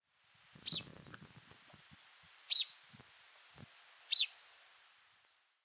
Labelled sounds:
Richard's Pipit (Anthus richardi)
- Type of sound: call
- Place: Nong Pen (track north), Vientiane Prefecture, Laos
- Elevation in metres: 180
- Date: 2023-12-17 08:00
- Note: Calling three times in flight, after taking off